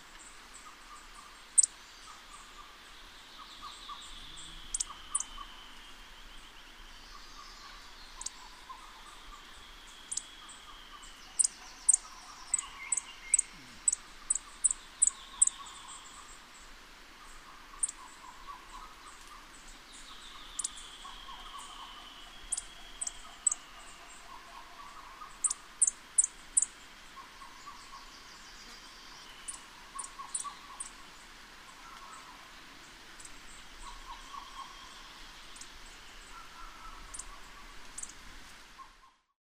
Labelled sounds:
Grey-crowned Tetraka (Xanthomixis cinereiceps)
- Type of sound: call